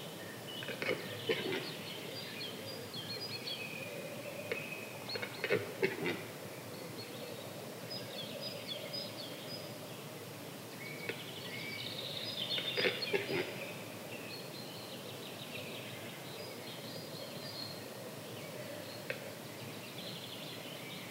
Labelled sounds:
Western Capercaillie (Tetrao urogallus)
- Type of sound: call